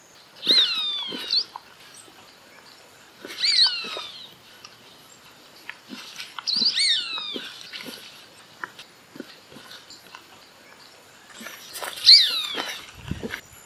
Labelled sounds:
Roadside Hawk (Rupornis magnirostris)
- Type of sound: song
- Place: Araguaína, State of Tocantins Campus UFT, Brazil
- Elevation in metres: 260
- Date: 2019-07-19 8:52